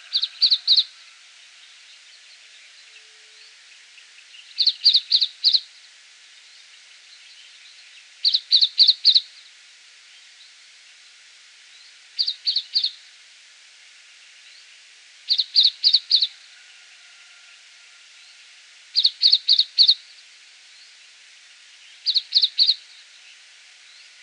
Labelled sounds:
Masked Gnatcatcher (Polioptila dumicola)
- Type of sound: song